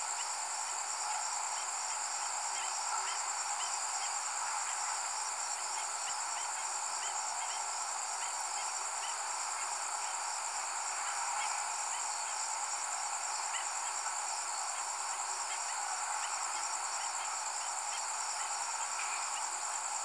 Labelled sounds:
Black-necked Stilt (Himantopus mexicanus)
- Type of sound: nocturnal flight call
- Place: Privanzas Los Mochis Ahome, Sinaloa, Mexico
- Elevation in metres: 10
- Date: 2019-08-12 00:00
- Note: 21 c microphone